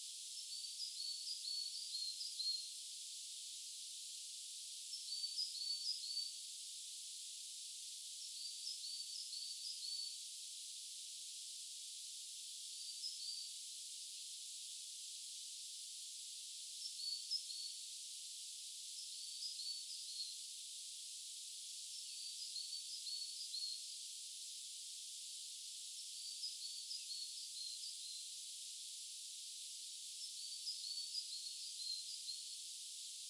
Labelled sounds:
Great Tit (Parus major)
- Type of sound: song